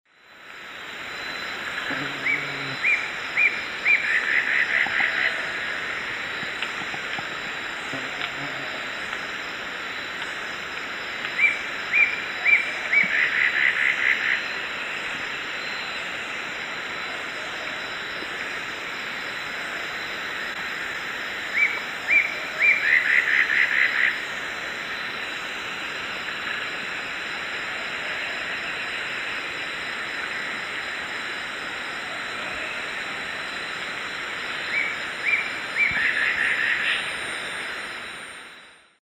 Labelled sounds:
Pearly Antshrike (Megastictus margaritatus)
- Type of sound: song
- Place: Pastaza: Kapawi area, left bank Río Pastaza, Ecuador
- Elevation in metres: 250